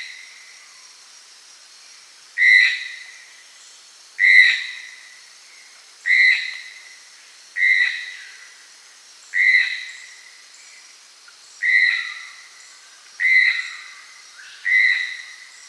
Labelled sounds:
Channel-billed Toucan (Ramphastos vitellinus)
- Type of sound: song